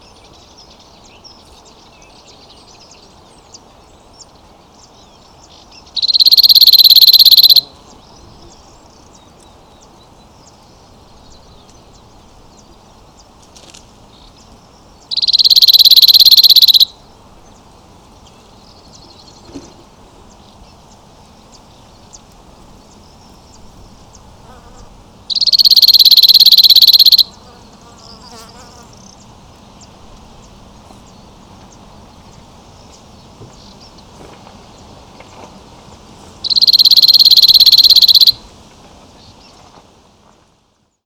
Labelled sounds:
Cirl Bunting (Emberiza cirlus)
- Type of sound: song